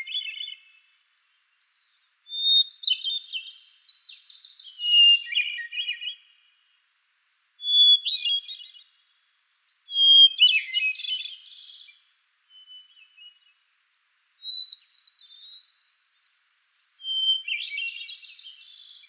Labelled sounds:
Hermit Thrush (Catharus guttatus)
- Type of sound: song